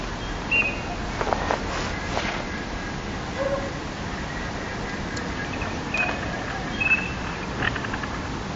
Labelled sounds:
Yellow-billed Teal (Anas flavirostris)
- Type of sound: Probably courtship
- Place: Mirador Humedal Angachilla, Chile
- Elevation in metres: 10
- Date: 2023-07-09 10:30